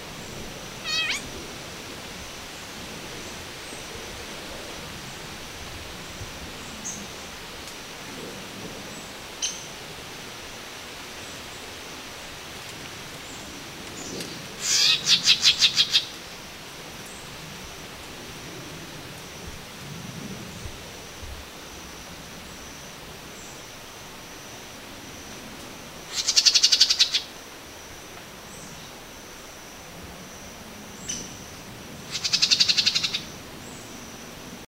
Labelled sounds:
Blue-headed Vireo (Vireo solitarius)
- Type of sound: call
- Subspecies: alticola
- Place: Foothills Parkway, Walland, Tennessee, United States
- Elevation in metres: 1500
- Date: 2011-09-25
- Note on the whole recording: Two birds moving through the mid canopy with woodpeckers and chickadees. Close to the road so some motorcycle noise